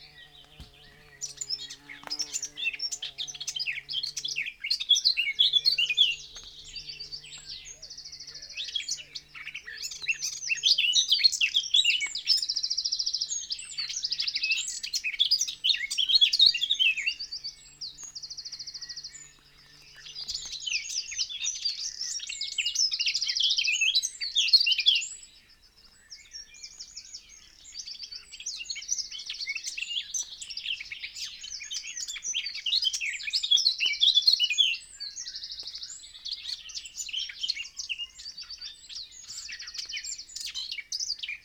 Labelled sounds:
Eurasian Blackcap (Sylvia atricapilla)
- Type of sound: song